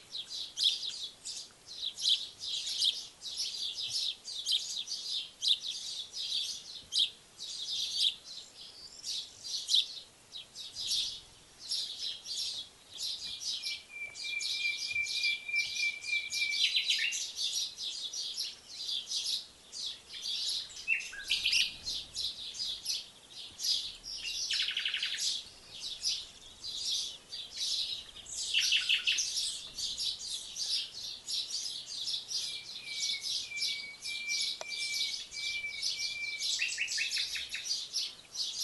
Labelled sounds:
House Sparrow (Passer domesticus)